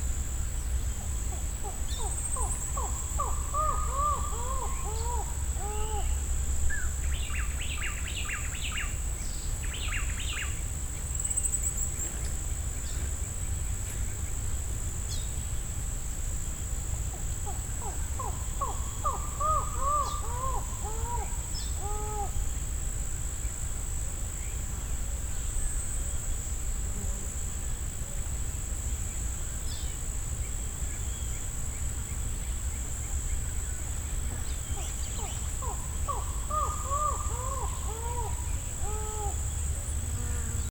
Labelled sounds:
Collared Forest Falcon (Micrastur semitorquatus)
- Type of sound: song